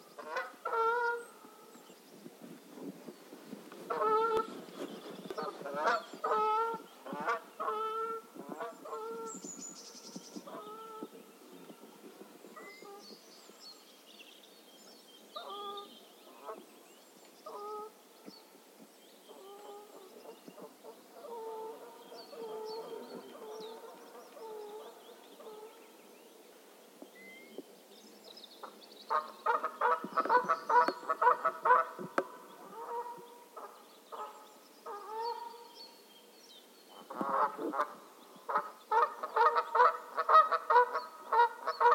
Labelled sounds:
Canada Goose (Branta canadensis)
- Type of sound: call, flight call
- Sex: female, male
- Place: Perth and Kinross, Scotland, United Kingdom
- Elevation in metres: 100
- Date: 2016-05-14 07:00
- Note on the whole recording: One couple